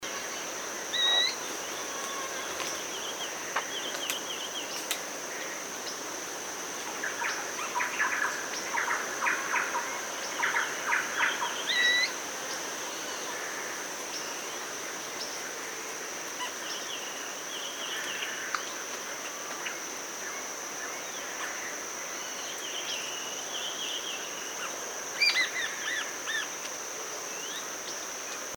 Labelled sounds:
White-lored Spinetail (Synallaxis albilora)
- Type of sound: call, two different calls
- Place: Pousada Araras, Pantanal, MT, Brazil
- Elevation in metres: 120
- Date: 2003-12-04 08:51